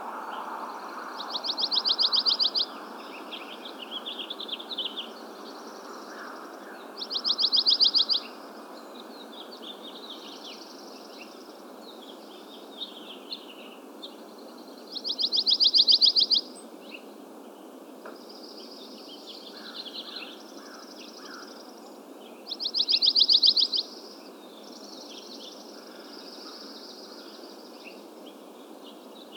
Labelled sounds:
Dark-eyed Junco (Junco hyemalis)
- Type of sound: song